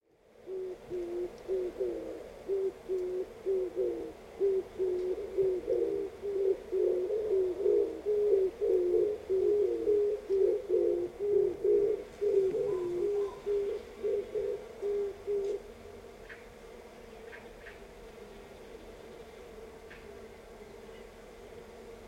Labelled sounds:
Oriental Turtle Dove (Streptopelia orientalis)
- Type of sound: song
- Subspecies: orientalis
- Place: Muraviovka Park, Russian Federation
- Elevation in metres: 120
- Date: 2016-05-05 17:38